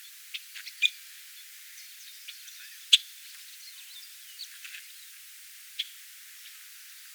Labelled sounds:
Red-winged Blackbird (Agelaius phoeniceus)
- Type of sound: call, flight call
- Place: Topolobampo, Ahome, Sinaloa, Mexico
- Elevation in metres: 40
- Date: 2020-06-17 07:00